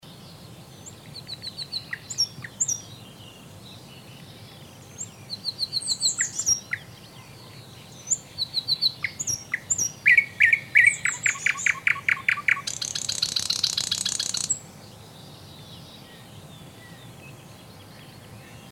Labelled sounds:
Thrush Nightingale (Luscinia luscinia)
- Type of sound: song
- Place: Porsemosen, Denmark
- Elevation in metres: 10
- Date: 1982-05-14